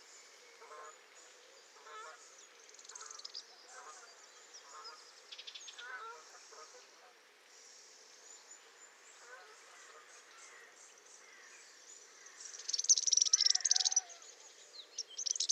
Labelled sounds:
Common Grasshopper Warbler (Locustella naevia)